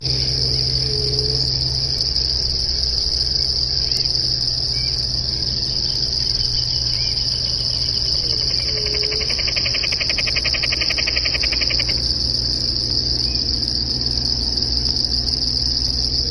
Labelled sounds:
South American Snipe (Gallinago paraguaiae)
- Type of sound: song
- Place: San Antonio, Departamento de Salto, Uruguay
- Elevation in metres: 60
- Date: 2011-10-09 18:30